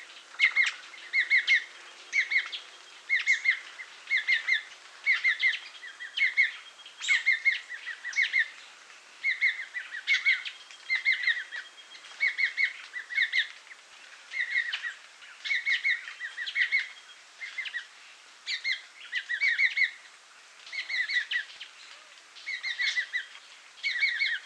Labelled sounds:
Rufous-margined Antwren (Herpsilochmus rufimarginatus)
- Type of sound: call